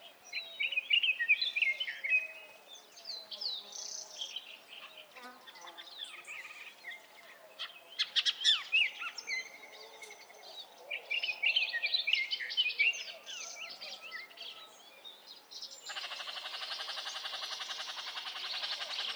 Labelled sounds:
Scott's Oriole (Icterus parisorum)